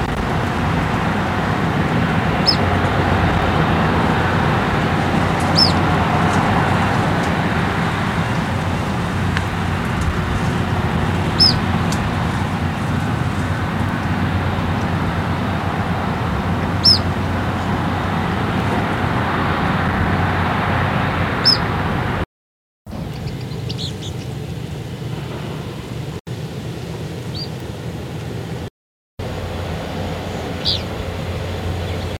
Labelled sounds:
Coopmans's Elaenia (Elaenia brachyptera)